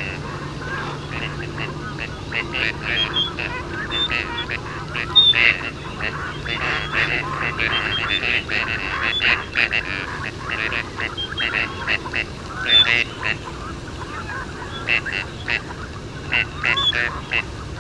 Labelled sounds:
Gadwall (Mareca strepera)
- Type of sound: call